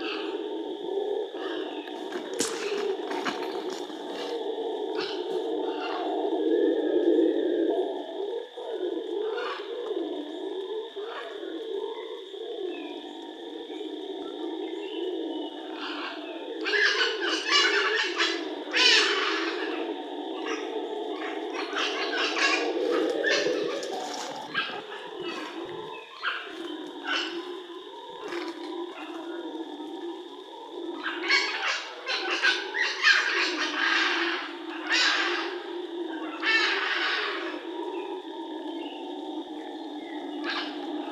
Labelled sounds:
Blue-and-yellow Macaw (Ara ararauna)
- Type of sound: call